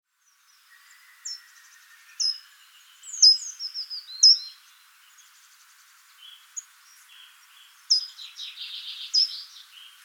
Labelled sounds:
Short-toed Treecreeper (Certhia brachydactyla)
- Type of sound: call, flight call
- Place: Engelenberg N, Meijendel, Wassenaar, ZH, Netherlands
- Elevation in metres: 7
- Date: 2014-03-04 08:10